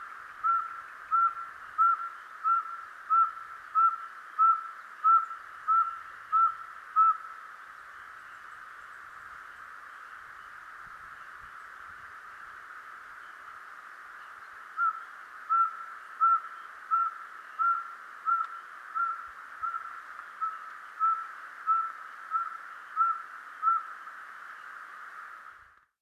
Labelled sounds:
Yungas Pygmy Owl (Glaucidium bolivianum)
- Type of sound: song